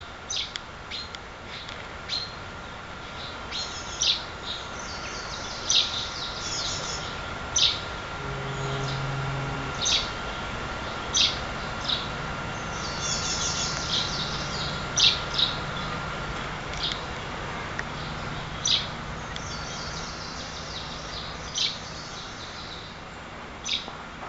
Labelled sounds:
Common Chaffinch (Fringilla coelebs)
- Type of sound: Call-(chick)
- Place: Cheboksary, Russian Federation
- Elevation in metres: 150
- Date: 2011-07-09